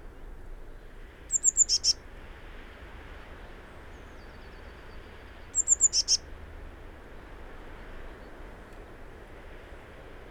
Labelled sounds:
Eurasian Blue Tit (Cyanistes caeruleus)
- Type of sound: call